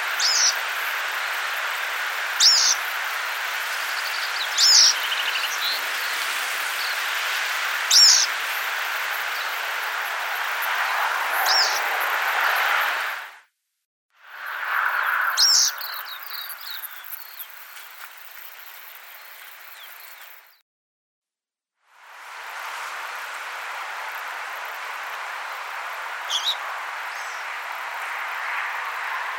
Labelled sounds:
New Zealand Pipit (Anthus novaeseelandiae)
- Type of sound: call